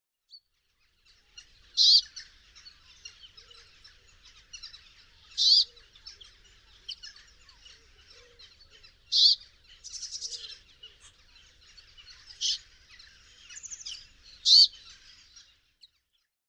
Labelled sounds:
Brambling (Fringilla montifringilla)
- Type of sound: call
- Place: Pla d'Urgell (near Vila-sana), Lleida, Catalunya, Spain
- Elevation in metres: 240
- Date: 2020-01-18 8:28